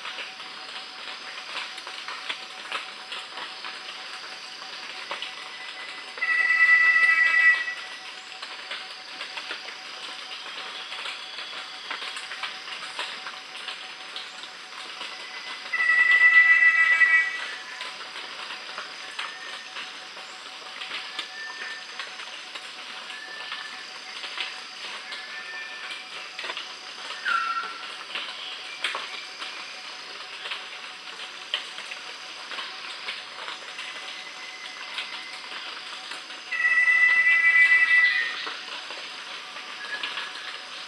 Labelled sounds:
Banded Yellow Robin (Gennaeodryas placens)
- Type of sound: song